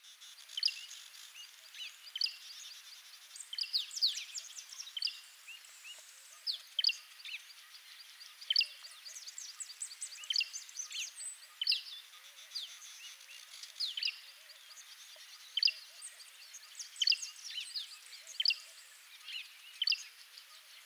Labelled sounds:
Singing Cisticola (Cisticola cantans)
- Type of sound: song
- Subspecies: concolor
- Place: Gashiga, Garoua, North, Cameroon
- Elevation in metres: 340
- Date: 2017-06-11 12:00